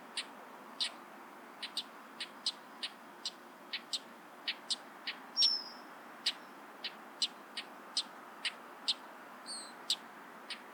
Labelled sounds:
Brewer's Blackbird (Euphagus cyanocephalus)
- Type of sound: call